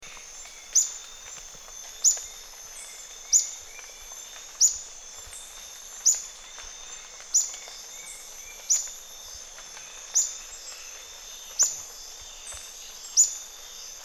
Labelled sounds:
Olive-faced Flatbill (Tolmomyias viridiceps)
- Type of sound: song
- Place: Parque estadual Chandless, State of Acre, Brazil
- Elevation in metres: 180
- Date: 2019-05-05 06:00